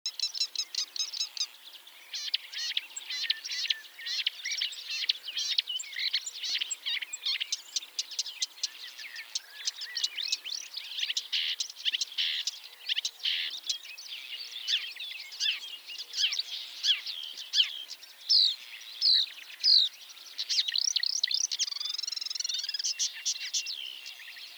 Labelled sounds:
Marsh Warbler (Acrocephalus palustris)
- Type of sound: imitation, song
- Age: adult
- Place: Breisgau-Hochschwarzwald (near Ihringen), Freiburg, Baden-Württemberg, Germany
- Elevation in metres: 190
- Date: 2020-05-21 07:27
- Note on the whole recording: meadow with high perenials and little reed spots. This Marsh Warbler sings on a long branch of a high perenial. Around in this meadow sing three other March Warblers, mostly in the little reed spots. Oriolus oriolus is good to hear from 4:07